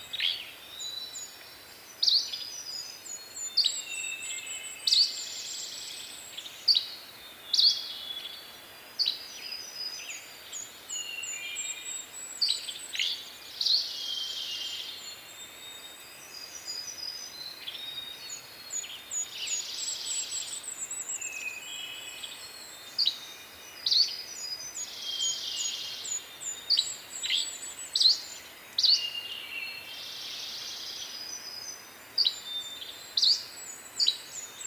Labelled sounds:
American Dusky Flycatcher (Empidonax oberholseri)